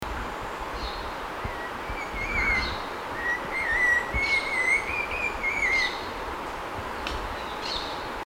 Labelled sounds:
Blue-bellied Parrot (Triclaria malachitacea)
- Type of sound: song
- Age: adult
- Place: Caraguatatuba, Caraguatatuba, São Paulo, Brazil
- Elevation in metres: 70
- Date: 2022-06-12 16:30